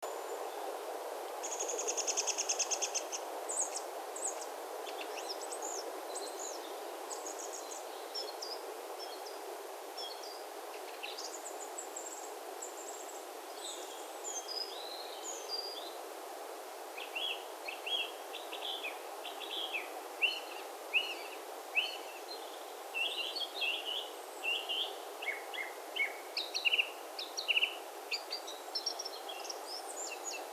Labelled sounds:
Song Thrush (Turdus philomelos)
- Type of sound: alarm call, song
- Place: Siebentischwald, Augsburg, Bavarian Swabia, Bavaria -weLAGERÄ-kl.tan2, Germany
- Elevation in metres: 500
- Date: 2016-05-11 21:00
- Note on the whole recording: "2 cuts" -- in mixed forest -- sound was trapped